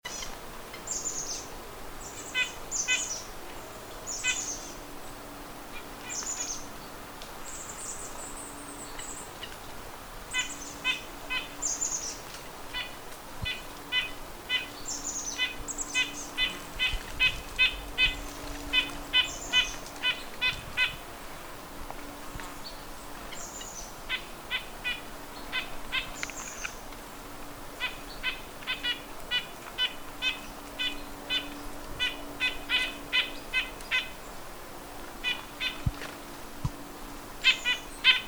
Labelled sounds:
Red-breasted Nuthatch (Sitta canadensis)
- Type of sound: call
- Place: Rocky Point Bird Observatory, Metchosin, Vancouver Island, BC, Canada
- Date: 2012-08-20 10:26